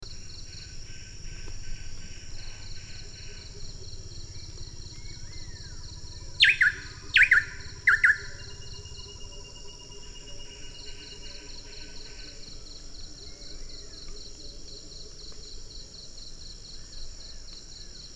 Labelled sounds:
Greater Racket-tailed Drongo (Dicrurus paradiseus)
- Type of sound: call, song
- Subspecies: paradiseus
- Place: Dong Nai, Tân Phú, Đồng Nai, Vietnam
- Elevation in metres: 120
- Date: 2017-02-05 05:42
- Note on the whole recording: Bird singing pre-sunrise at edge of good and dense forest, not seen. Approx. 8m up in the foliage. Originally a mystery bird. Now resolved. Ssp inferred from location